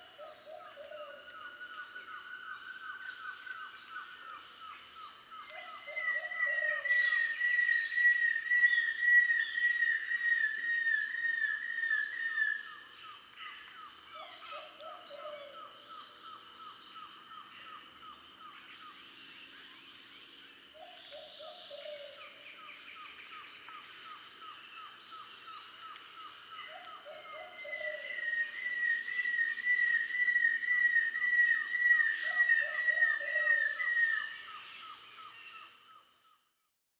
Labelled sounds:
Black-throated Antshrike (Frederickena viridis)
- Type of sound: song